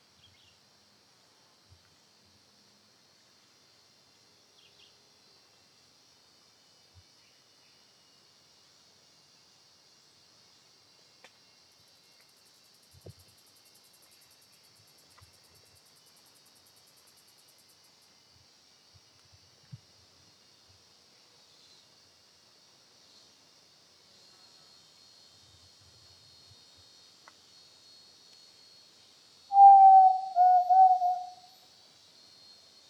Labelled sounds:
Yellow-legged Tinamou (Crypturellus noctivagus)
- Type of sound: song